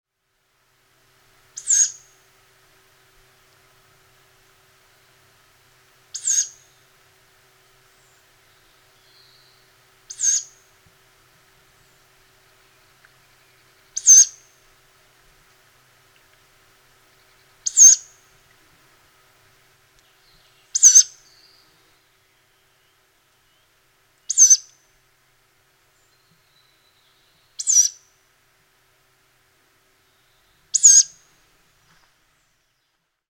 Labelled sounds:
Tawny Owl (Strix aluco)
- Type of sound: begging call
- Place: Magön, Tierp, Uppsala län, Sweden
- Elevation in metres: 20
- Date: 2015-06-26 23:20